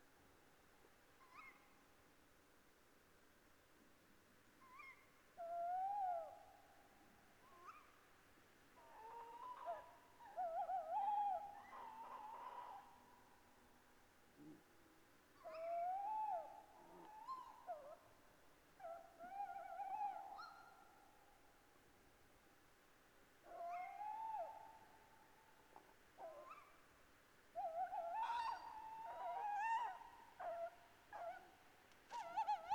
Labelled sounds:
Tawny Owl (Strix aluco)